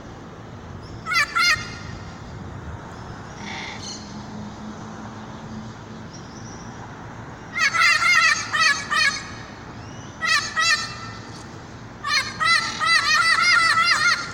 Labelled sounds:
Yellow-crowned Amazon (Amazona ochrocephala)
- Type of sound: song
- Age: adult
- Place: Costa del Este, near Panama City, Panama
- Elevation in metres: 0
- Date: 2020-03-26 07:00
- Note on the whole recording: Two pairs of amazons, one directly overhead and the other in a tree about 15 m away